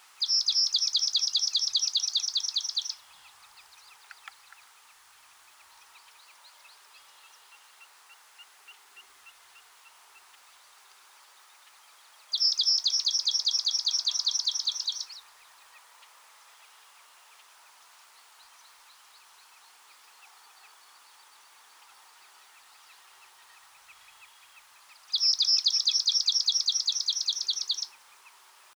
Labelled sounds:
Swamp Sparrow (Melospiza georgiana)
- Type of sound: song